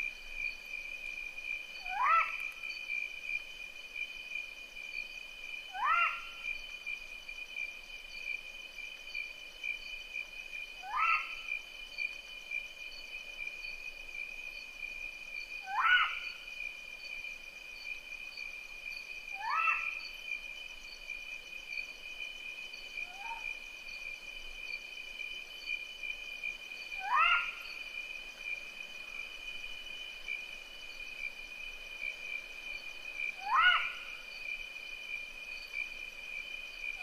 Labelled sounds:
Little Owl (Athene noctua)